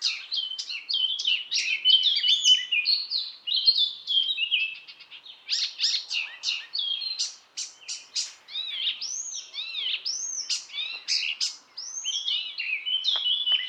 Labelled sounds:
Icterine Warbler (Hippolais icterina)
- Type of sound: song